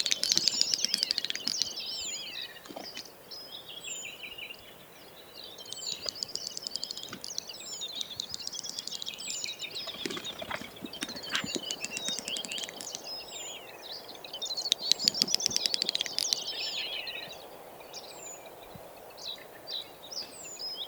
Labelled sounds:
Great Snipe (Gallinago media)
- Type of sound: lekking display male